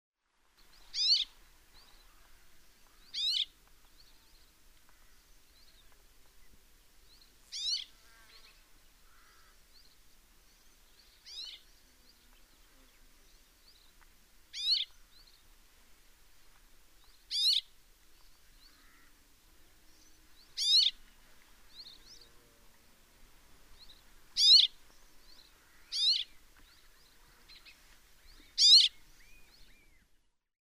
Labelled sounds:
Rock Sparrow (Petronia petronia)
- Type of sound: call
- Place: Sharyn region, Kazakhstan
- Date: 2023-05-23 12:00